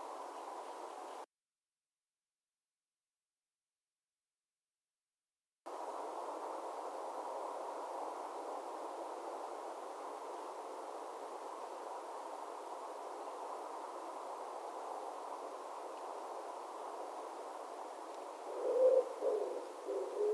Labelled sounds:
Common Wood Pigeon (Columba palumbus)
- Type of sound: song